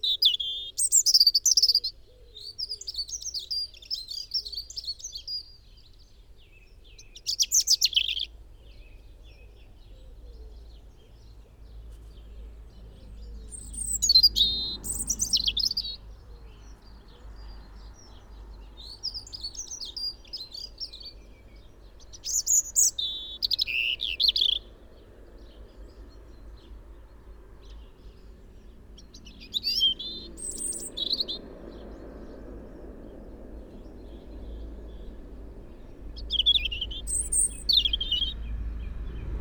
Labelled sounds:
European Robin (Erithacus rubecula)
- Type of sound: song